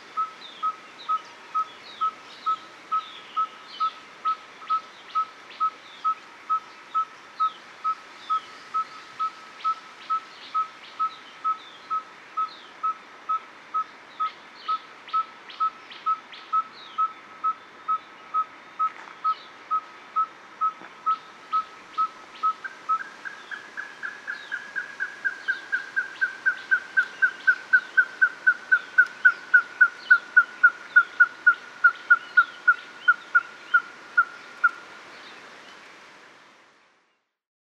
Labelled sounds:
Red-fronted Tinkerbird (Pogoniulus pusillus)
- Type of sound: song